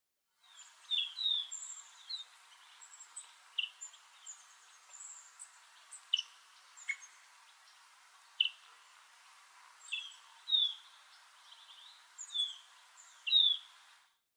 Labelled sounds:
Grey-crowned Warbler (Phylloscopus tephrocephalus)
- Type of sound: call
- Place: Wu Wei Temple, Dali, Yunnan, China
- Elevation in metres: 2300
- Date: 2021-07-18 10:30